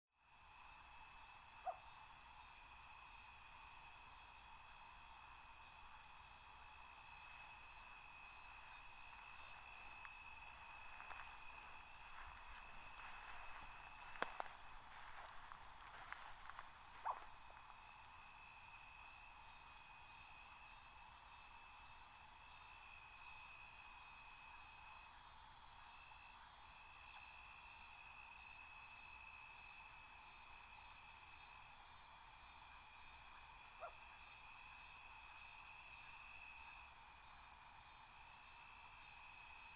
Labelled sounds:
Pacific Screech Owl (Megascops cooperi)
- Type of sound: call
- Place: Palo Verde National Park, Bagaces, Guanacaste, Costa Rica
- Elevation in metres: 20
- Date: 2013-07-09 21:30
- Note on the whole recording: Soft barking calls given by a screech-owl sized bird; seen briefly moving from perch to perch in a taller tree in open garden-type habitat around the park entrance station. I did some soft broadcast of Pacific Screech-Owl hoping to confirm the ID with a song response but these are the only vocalizations I heard. The best signal is on the calls at 0:17, 0:52, & 1:17.5. Filtered to mitigate insect noise